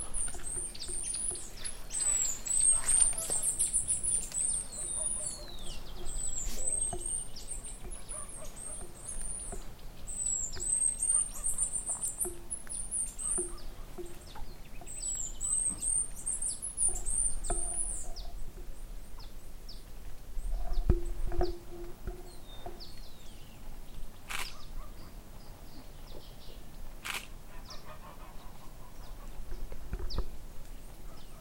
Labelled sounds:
Chestnut-capped Brushfinch (Arremon brunneinucha)
- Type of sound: song